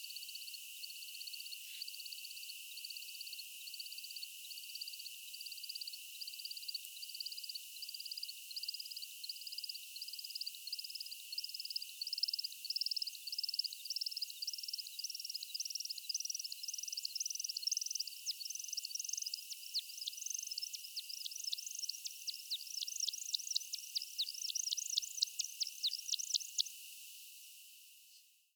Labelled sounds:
American Woodcock (Scolopax minor)